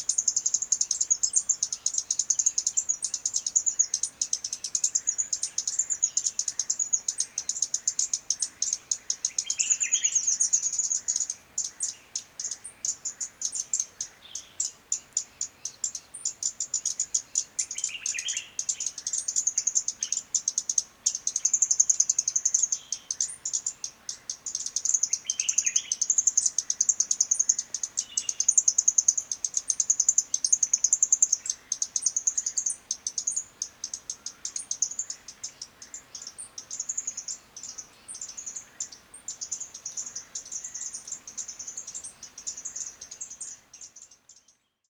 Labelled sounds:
Fire-breasted Flowerpecker (Dicaeum ignipectus)
- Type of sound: call